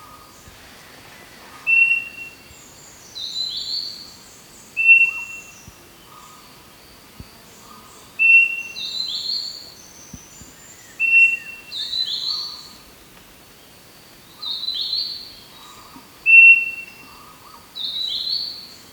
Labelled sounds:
Short-tailed Scimitar Babbler (Napothera danjoui)
- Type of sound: song
- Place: Măng Đen, Kon Plông, Kon Tum, Vietnam
- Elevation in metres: 1100
- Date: 2023-03-17 08:19